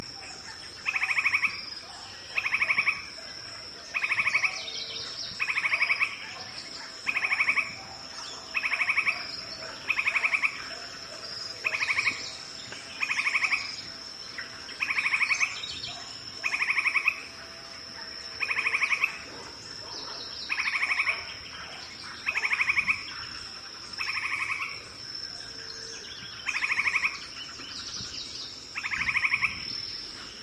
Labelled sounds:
White-crowned Tapaculo (Scytalopus atratus)
- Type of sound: song
- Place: Hotel Tinamú Birding Nature Reserve, Colombia
- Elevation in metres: 1000
- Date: 2016-08-19 07:30